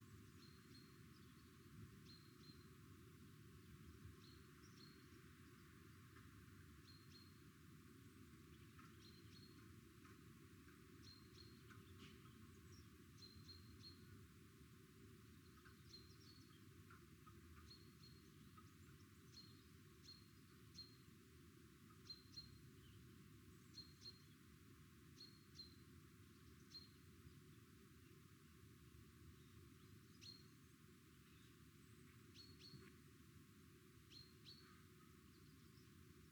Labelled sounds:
Common Chaffinch (Fringilla coelebs)
- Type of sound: call
- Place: diedorf, kursana..domizil..'haus vinzenz'/schwaben, bayern, Germany
- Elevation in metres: 500
- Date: 2023-03-14